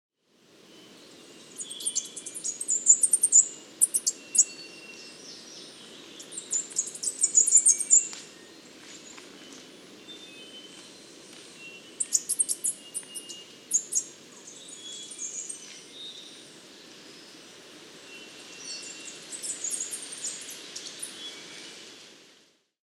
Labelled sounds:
Black-eared Warbler (Basileuterus melanotis)
- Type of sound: song
- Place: Sendero los Quetzales (Cerro Punta side), Panama
- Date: 2015-03-02 7:00